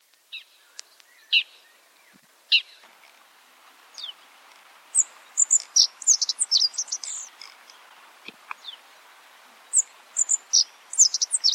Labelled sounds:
Godlewski's Bunting (Emberiza godlewskii)
- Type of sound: song
- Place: Qinghai; Nanqian Forest, China
- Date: 2005-06-12
- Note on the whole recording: Previously published on AVoCet as AV4182. Certainty: seen. ID determined by: 100%. GPS: Threatened Birds of Asia